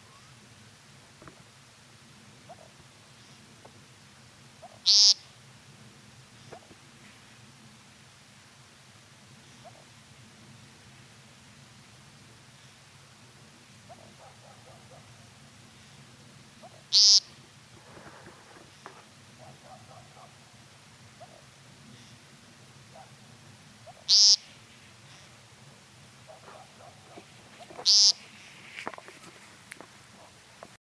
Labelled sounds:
American Woodcock (Scolopax minor)
- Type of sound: call